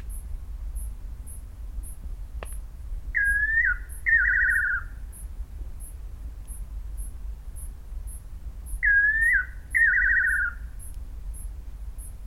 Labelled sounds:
Black-shouldered Nightjar (Caprimulgus nigriscapularis)
- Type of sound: song